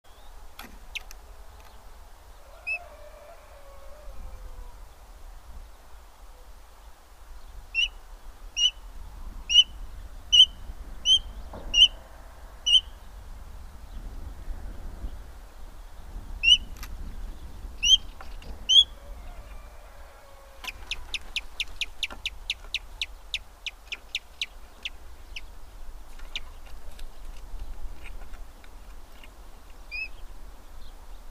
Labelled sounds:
Black-winged Kite (Elanus caeruleus)
- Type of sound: call, flight call
- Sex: female, male
- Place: espartinas, sevilla, andalucía, Spain
- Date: 2017-01-20